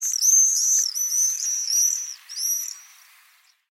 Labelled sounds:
Common Swift (Apus apus)
- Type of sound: flight call
- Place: Sítio de Cabanas, São Vicente, Braga, Braga, Portugal
- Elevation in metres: 150
- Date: 2021-06-23 10:59